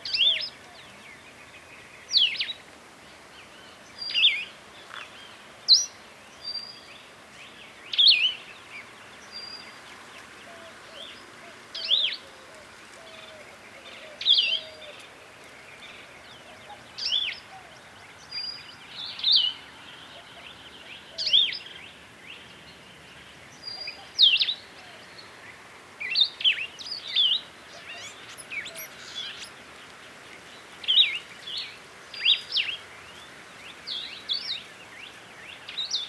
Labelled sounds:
Blue-headed Vireo (Vireo solitarius)